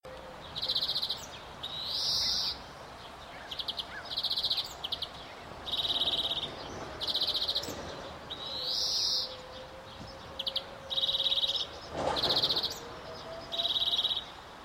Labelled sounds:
European Greenfinch (Chloris chloris)
- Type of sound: song
- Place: Saintes-Maries-de-la-Mer, Bouches-du-Rhône, Provence-Alpes-Côte d'Azur, France
- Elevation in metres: 0
- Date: 2015-04-02 13:30